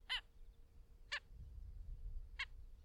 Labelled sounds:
Black Skimmer (Rynchops niger)
- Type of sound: song
- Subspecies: intercedens
- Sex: male
- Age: adult
- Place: Bancos del caraballo, Argentina
- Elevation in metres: 0
- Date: 2020-12-27 06:30